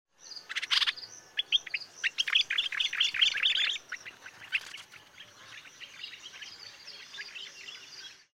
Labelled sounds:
Common Bulbul (Pycnonotus barbatus)
- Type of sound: call
- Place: Brufut, Kombo North, West Coast Region, Gambia
- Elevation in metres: 10
- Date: 2018-06-18 08:15